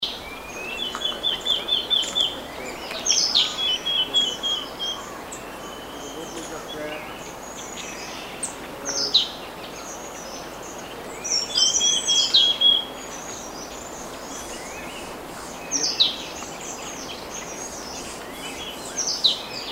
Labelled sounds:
Whiskered Yuhina (Yuhina flavicollis)
- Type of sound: song
- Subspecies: flavicollis
- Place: Chendebji, Trongsa, Bhutan
- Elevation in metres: 2400
- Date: 2012-11-09 14:30